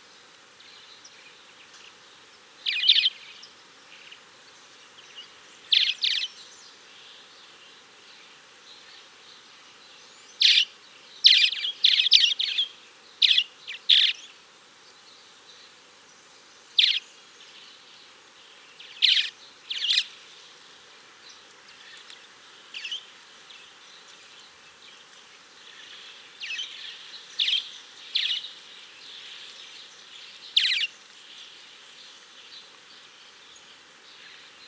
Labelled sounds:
Grey-breasted Martin (Progne chalybea)
- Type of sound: song